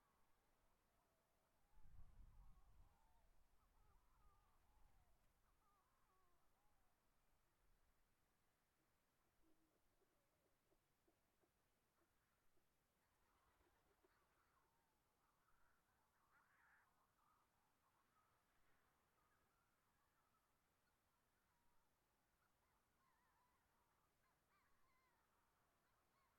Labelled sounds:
Manx Shearwater (Puffinus puffinus)